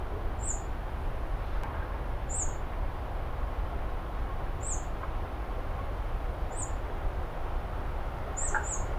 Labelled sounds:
Hawfinch (Coccothraustes coccothraustes)
- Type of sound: call
- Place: Biotopo Foci dell'Avisio (near Località Produttiva I), Provincia autonoma di Trento, Trentino-Alto Adige, Italy
- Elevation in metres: 200
- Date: 2021-10-09 09:40
- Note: Call coming from a tree